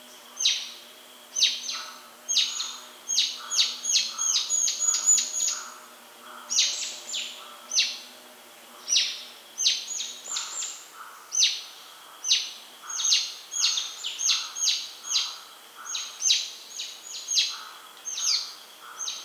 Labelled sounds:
Mountain Bulbul (Ixos mcclellandii)
- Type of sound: call